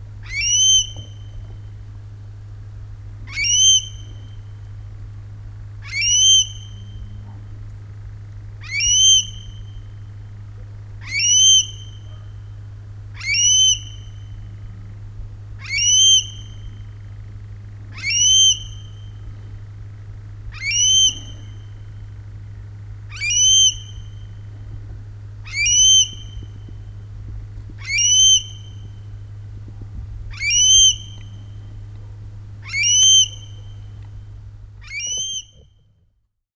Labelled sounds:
Eurasian Stone-curlew (Burhinus oedicnemus)
- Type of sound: call